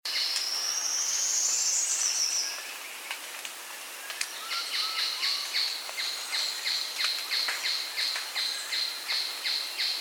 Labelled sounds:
Peruvian Treehunter (Thripadectes scrutator)
- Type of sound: call
- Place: Camp Utter Solitude, Bosque de Proteccion Alto Mayo, San Martin dept., Peru
- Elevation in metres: 2150
- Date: 2002-08-03 06:00
- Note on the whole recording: Natural vocalizations from a distant, unseen, bird that was calling from dense understory (with Chusqueoid bamboo) in tall subtropical cloud forest